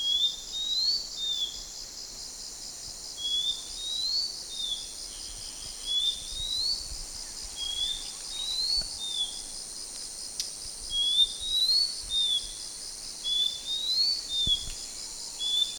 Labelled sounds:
Malaysian Blue Flycatcher (Cyornis turcosus)
- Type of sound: song